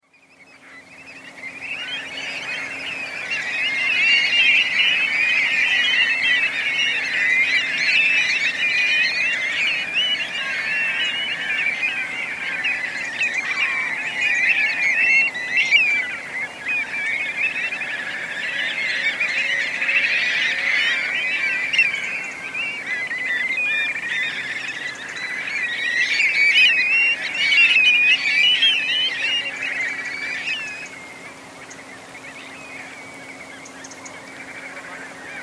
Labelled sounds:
Grey Plover (Pluvialis squatarola)
- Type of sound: call, flight call
- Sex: female, male
- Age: adult, juvenile
- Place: Touza das Aceñas, O Carreirón, Arousa, Pontevedra, Galicia, Spain
- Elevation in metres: 0
- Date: 2021-09-04 09:00
- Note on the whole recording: Noisy flocks flying around the tidal flat